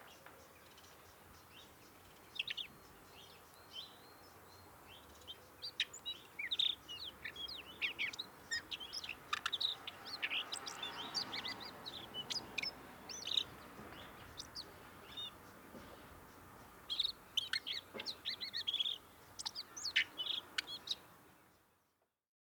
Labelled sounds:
Alpine Accentor (Prunella collaris)
- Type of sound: subsong